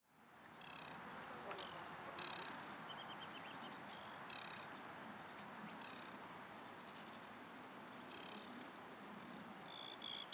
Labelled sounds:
Aquatic Warbler (Acrocephalus paludicola)
- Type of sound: song
- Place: Biebrza, Bagno Ławki (Ławki Swamp), Lower Biebrza Basin, Długa Luka, Poland
- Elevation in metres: 100
- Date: 2021-07-17 11:40
- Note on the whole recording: Ławki marshes, ME 66, Tascam DR-100 MK III